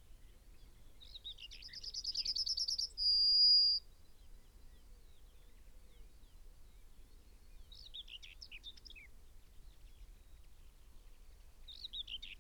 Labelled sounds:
Yellowhammer (Emberiza citrinella)
- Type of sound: song